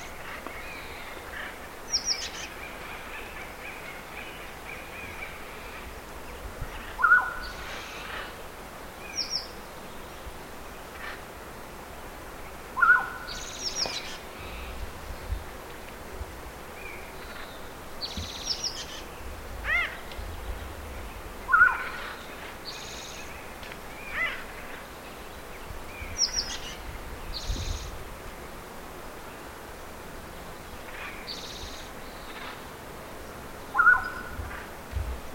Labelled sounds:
Mountain Quail (Oreortyx pictus)
- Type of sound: call